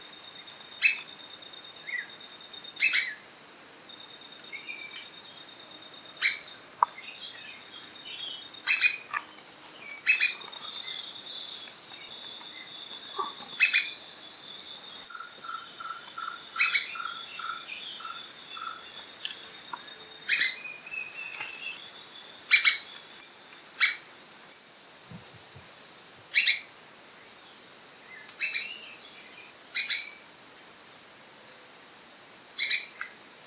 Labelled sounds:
White-throated Spadebill (Platyrinchus mystaceus)
- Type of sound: call
- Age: adult
- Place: Silvânia, Goiás, Floresta Nacional de Silvânia., Brazil
- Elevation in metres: 950
- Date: 2022-03-11 7:01